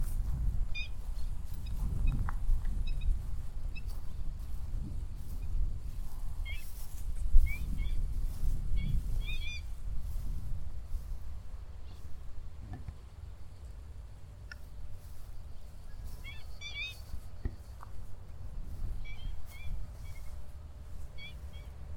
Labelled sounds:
Black-winged Stilt (Himantopus himantopus)
- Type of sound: flight call
- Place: Tarragonès (near Vilaseca), Tarragona, Cataluña, Spain
- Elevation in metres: 20
- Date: 2020-08-13 10:30